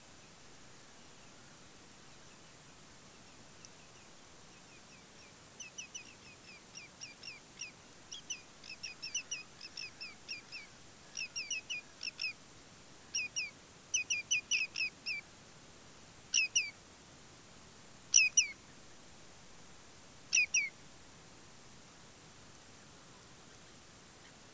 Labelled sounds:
Common Greenshank (Tringa nebularia)
- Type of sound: nocturnal flight call
- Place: Ballycotton, Cork, County Cork, Ireland
- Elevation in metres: 0
- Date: 2022-07-25 02:00